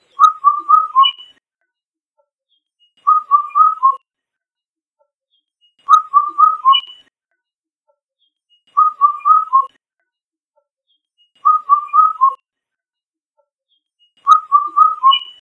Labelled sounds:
Indian Cuckoo (Cuculus micropterus)
- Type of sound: call, song
- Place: Xuan Son Forest, Phu Tho, Vietnam
- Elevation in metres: 1000
- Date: 2015-06-24 10:30